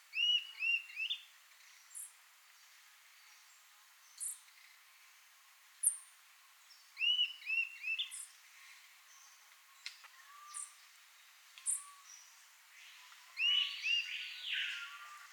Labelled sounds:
Yungas Tyrannulet (Phyllomyias weedeni)